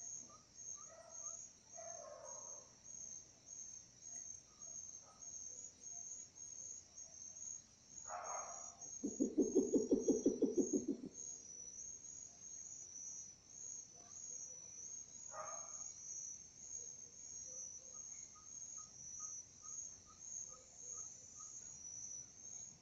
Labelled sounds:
Spectacled Owl (Pulsatrix perspicillata)
- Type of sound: call